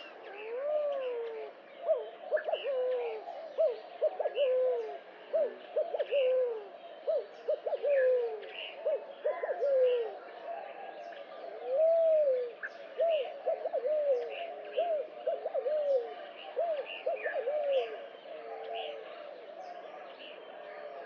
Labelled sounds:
Red-billed Pigeon (Patagioenas flavirostris)